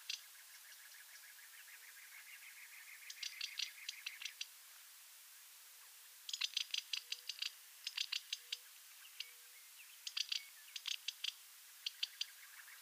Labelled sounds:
Grey Thrasher (Toxostoma cinereum)
- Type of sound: song